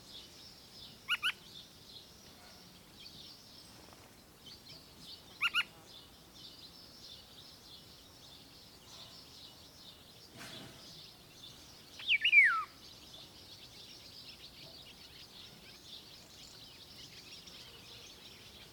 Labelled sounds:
Eurasian Golden Oriole (Oriolus oriolus)